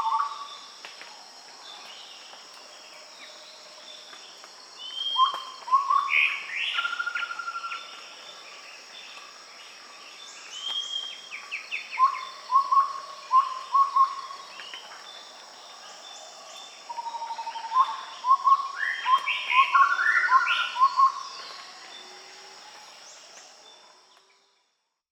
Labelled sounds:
Chestnut-rumped Babbler (Stachyris maculata)
- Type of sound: song